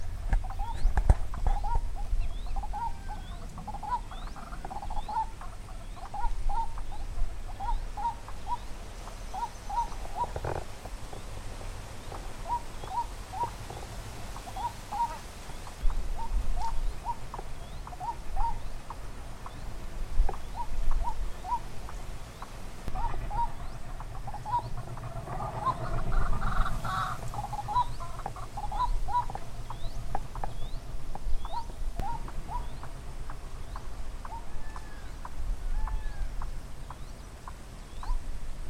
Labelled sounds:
White-breasted Waterhen (Amaurornis phoenicurus)
- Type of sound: alarm call
- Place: ICRISAT, Telangana, India
- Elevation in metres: 550
- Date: 2019-07-16 10:00